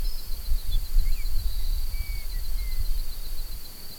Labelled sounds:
Red-winged Tinamou (Rhynchotus rufescens)
- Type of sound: song
- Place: Parque Nacional Serra da Canastra, São Roque de Minas, MG, Brazil
- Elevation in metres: 1100
- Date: 2016-12-23 05:00
- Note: Recorder: Songmeter SM2+ / Microphone: SMX-II / Amplified by factor 10.0 with Raven Pro 1.6 software. Data used in the recorder's undergraduate thesis. Universidade Federal do Rio Grande do Norte, Brazil. Part of the sound collection of the Laboratory of Bioacoustics (LaB), UFRN, Brazil